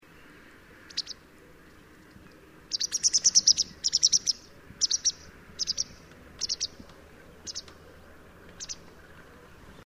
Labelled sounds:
White Wagtail (Motacilla alba)
- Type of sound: flight call
- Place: Estany d'Ivars-Vilasana, El Pla d'Urgell, Catalunya, Spain
- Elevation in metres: 240
- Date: 2020-12-01 12:15